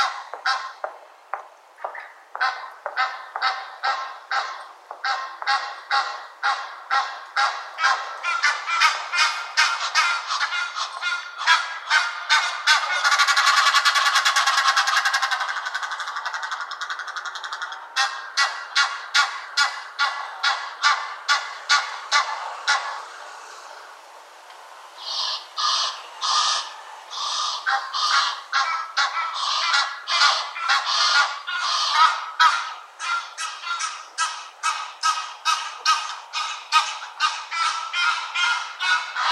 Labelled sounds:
Egyptian Goose (Alopochen aegyptiaca)